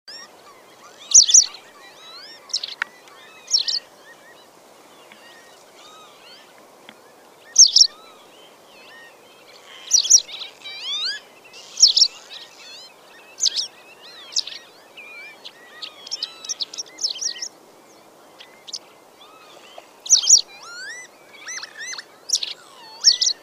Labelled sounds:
White Wagtail (Motacilla alba)
- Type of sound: song
- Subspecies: alba
- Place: Eempolder, Netherlands
- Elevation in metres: 3
- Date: 2010-04-17 12:00
- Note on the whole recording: Male on ground in breeding area